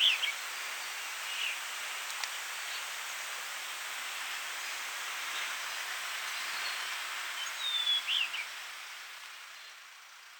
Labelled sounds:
Blue Rock Thrush (Monticola solitarius)
- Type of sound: song